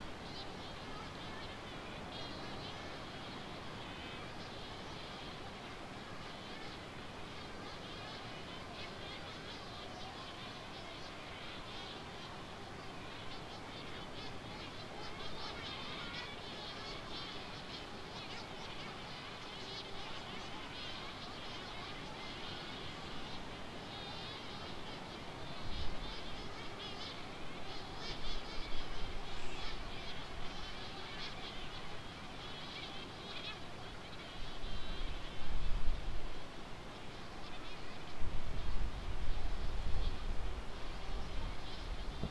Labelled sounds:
Cory's Shearwater (Calonectris borealis)
- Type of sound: flight call, nocturnal flight call, song
- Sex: female, male
- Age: adult
- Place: Casas da Cascata, Portugal
- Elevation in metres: 70
- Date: 2023-05-20 22:50